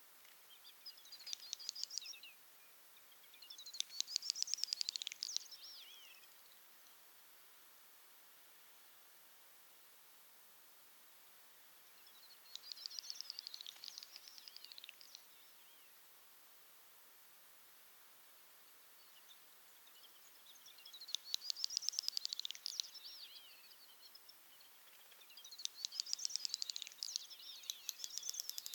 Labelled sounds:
Great Snipe (Gallinago media)
- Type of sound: song